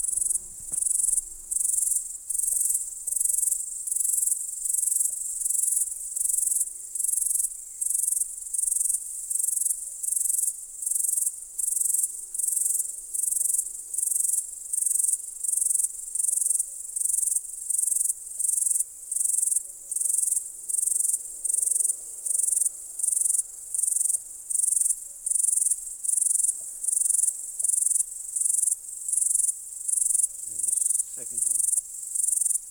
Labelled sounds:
Calabrian Green Bush-cricket (Tettigonia silana)
- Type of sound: calling song
- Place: (Basilicata) Lago Ampolina, Italy
- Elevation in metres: 1315
- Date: 2010-06-18 18:33